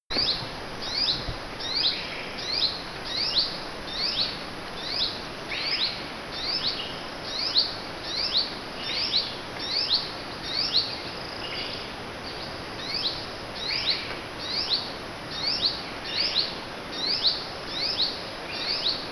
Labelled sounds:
Olive-backed Sunbird (Cinnyris jugularis)
- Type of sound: call, song
- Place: Chidiya Tapu, north end, South Andaman, India
- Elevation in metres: 37
- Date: 2022-03-13 10:44